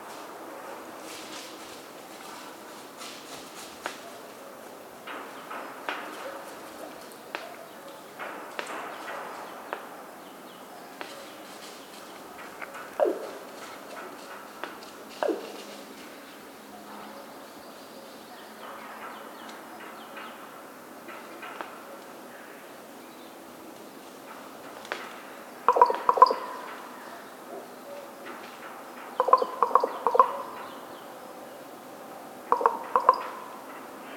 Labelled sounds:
Northern Raven (Corvus corax)
- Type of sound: pair calling and bill snapping